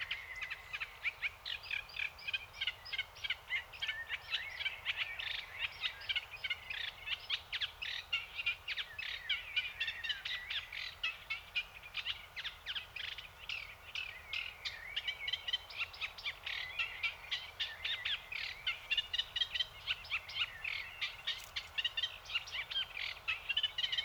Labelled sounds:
Eurasian Reed Warbler (Acrocephalus scirpaceus)
- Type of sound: song